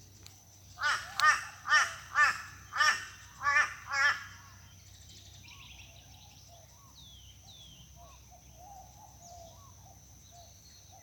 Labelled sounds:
Torresian Crow (Corvus orru)